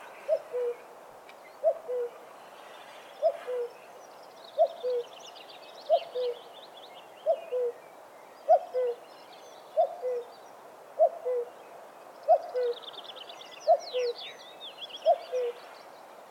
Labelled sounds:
Common Cuckoo (Cuculus canorus)
- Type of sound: song
- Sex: male
- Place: Gmina Bystrzyca Kłodzka (near Klecienko), Kłodzko County, Lower Silesian Voivodeship, Poland
- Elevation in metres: 1200
- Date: 2022-05-11 6:15
- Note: wet meadow, sparse, small spruces